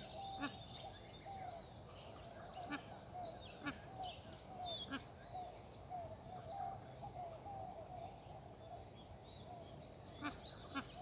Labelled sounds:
Raja Shelduck (Radjah radjah)